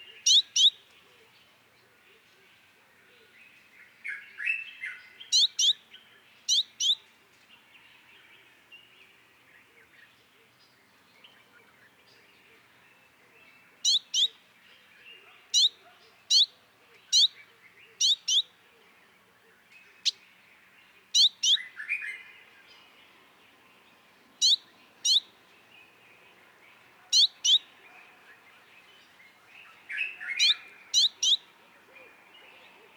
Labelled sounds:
Red-billed Firefinch (Lagonosticta senegala)
- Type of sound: call